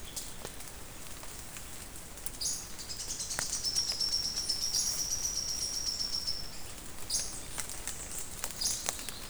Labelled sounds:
Buff-fronted Foliage-gleaner (Dendroma rufa)
- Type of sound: call, song
- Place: Bocaina de Minas, Minas Gerais, Brazil
- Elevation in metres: 1100
- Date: 2023-07-20 07:00